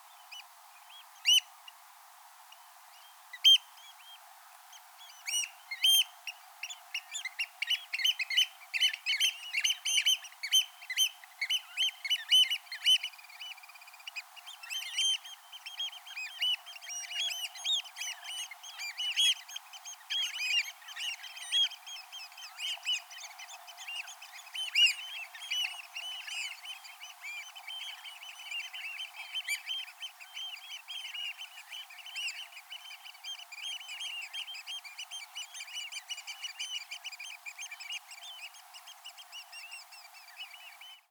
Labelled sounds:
Eurasian Oystercatcher (Haematopus ostralegus)
- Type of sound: call, flight call
- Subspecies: ostralegus
- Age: adult
- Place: King's Lynn and West Norfolk District (near Hunstanton), Norfolk, England, United Kingdom
- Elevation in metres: 0
- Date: 2023-05-07 17:30